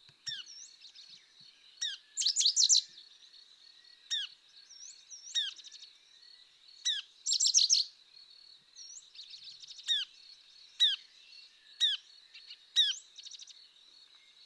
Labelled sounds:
Rufous-crowned Sparrow (Aimophila ruficeps)
- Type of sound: song